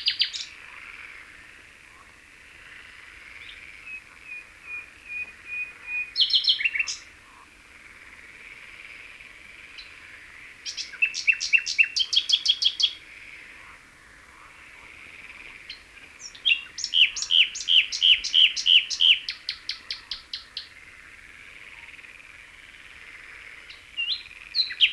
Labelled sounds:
Common Nightingale (Luscinia megarhynchos)
- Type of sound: song